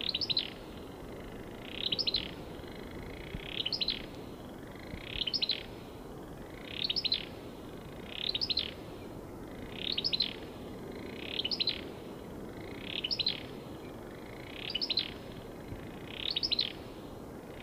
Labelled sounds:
Tawny-crowned Pygmy Tyrant (Euscarthmus meloryphus)
- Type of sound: song